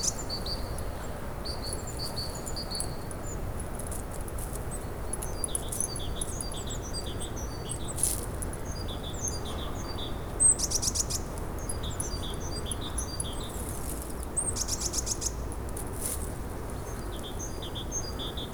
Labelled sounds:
Eurasian Blue Tit (Cyanistes caeruleus)
- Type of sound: song